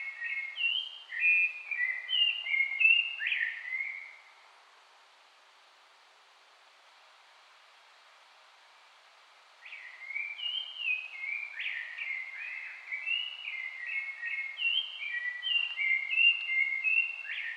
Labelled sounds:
Rufous-bellied Thrush (Turdus rufiventris)
- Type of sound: song